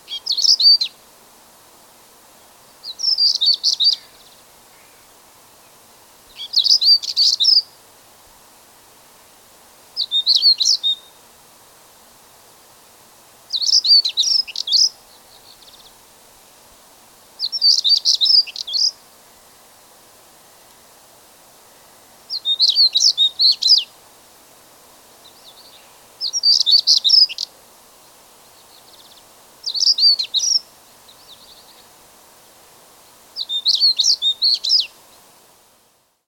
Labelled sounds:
European Stonechat (Saxicola rubicola)
- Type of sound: song